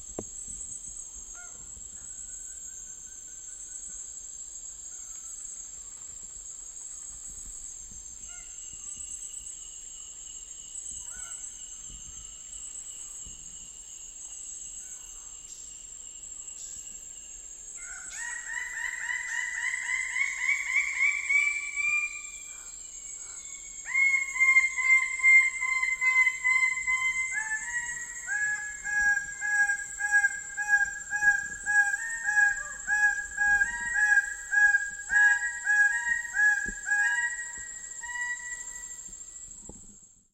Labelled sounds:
Greater Bird-of-paradise (Paradisaea apoda)
- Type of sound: call